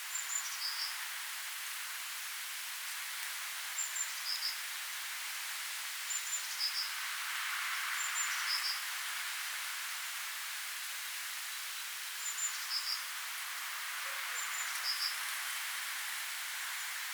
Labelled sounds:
Eurasian Blue Tit (Cyanistes caeruleus)
- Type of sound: song